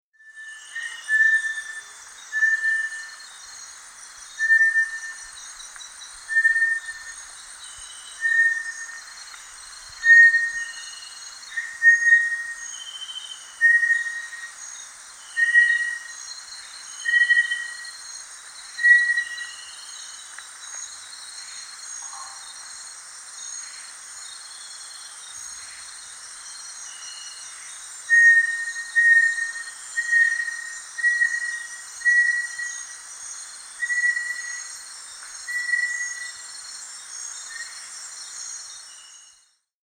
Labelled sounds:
Bartlett's Tinamou (Crypturellus bartletti)
- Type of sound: song
- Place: ACTS Explornapo, Loreto, Peru
- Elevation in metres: 120
- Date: 2010-07-24 18:00